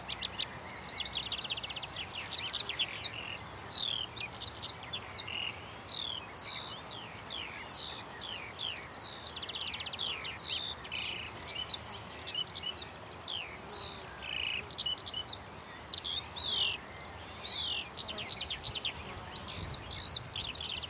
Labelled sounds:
Eurasian Skylark (Alauda arvensis)
- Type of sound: song